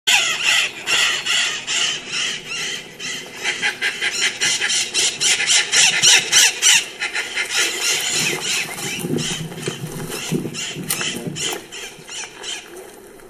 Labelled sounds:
Blue-crowned Parakeet (Thectocercus acuticaudatus)
- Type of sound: ? cacophony
- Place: east of Las Lajitas, off KM 45, Argentina
- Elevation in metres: 45
- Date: 2007-11-22